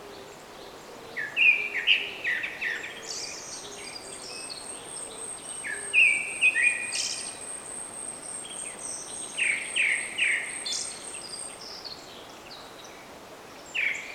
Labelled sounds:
Grey-backed Thrush (Turdus hortulorum)
- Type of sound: song